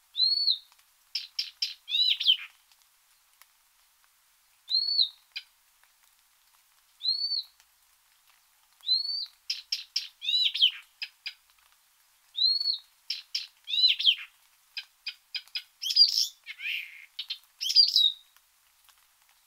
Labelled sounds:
Blyth's Reed Warbler (Acrocephalus dumetorum)